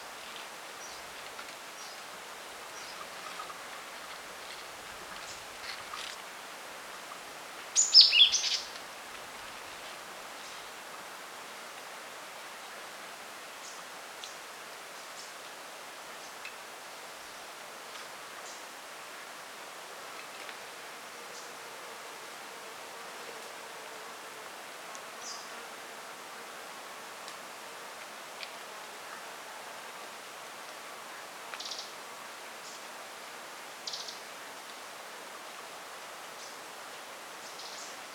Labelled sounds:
Japanese Tit (Parus minor)
- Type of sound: song